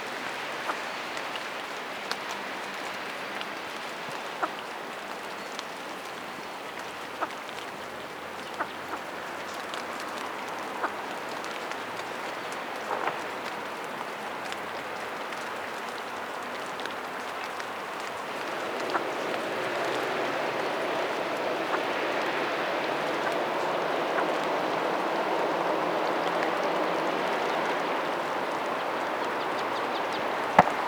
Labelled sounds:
Greater Scaup (Aythya marila)